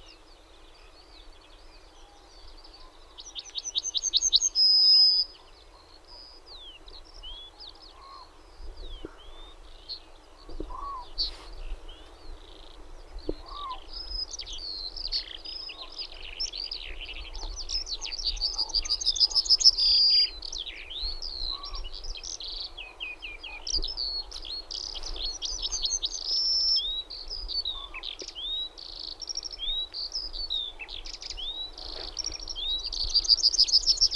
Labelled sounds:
Yellowhammer (Emberiza citrinella)
- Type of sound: song